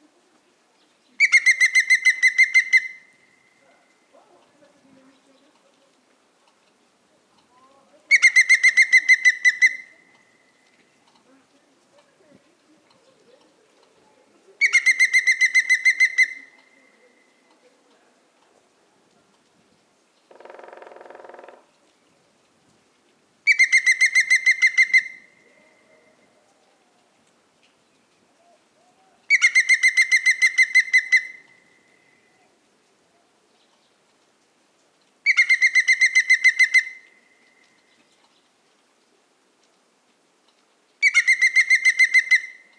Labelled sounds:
Levaillant's Woodpecker (Picus vaillantii)
- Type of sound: song